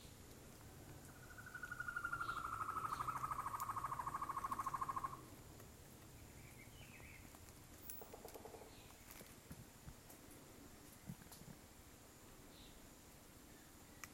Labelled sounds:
Masked Antpitta (Hylopezus auricularis)
- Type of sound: song
- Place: Puerto Hamburgo, Riberalta, Beni, Bolivia
- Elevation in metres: 155
- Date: 2011-09-14 16:41